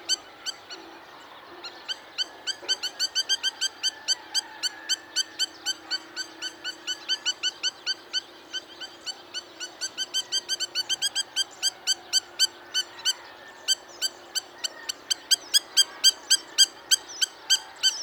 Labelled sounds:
Spur-winged Lapwing (Vanellus spinosus)
- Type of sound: alarm call